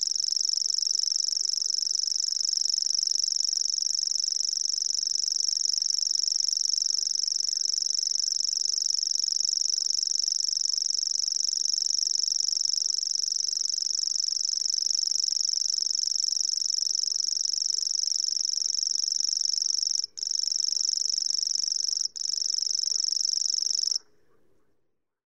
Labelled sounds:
Common Grasshopper Warbler (Locustella naevia)
- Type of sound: song